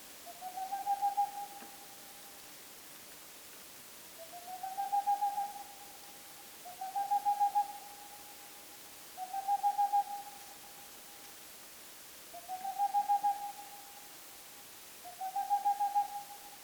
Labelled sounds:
Boreal Owl (Aegolius funereus)